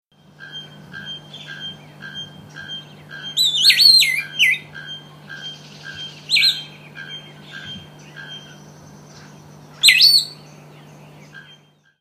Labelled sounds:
Cinnamon-vented Piha (Lipaugus lanioides)
- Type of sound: song
- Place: Alto Ribeira State Park (PETAR), São Paulo State, Brazil
- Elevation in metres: 500